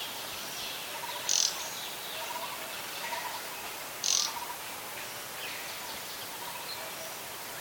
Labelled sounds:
Taiga Flycatcher (Ficedula albicilla)
- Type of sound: call
- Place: Sabsadao Station, Thablan National Park, Thailand
- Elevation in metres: 280
- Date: 2014-03-11 07:15
- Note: One along dirt road north of the ranger station